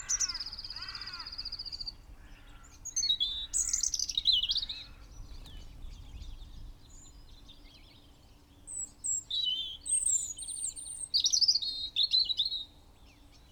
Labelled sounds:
European Robin (Erithacus rubecula)
- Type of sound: song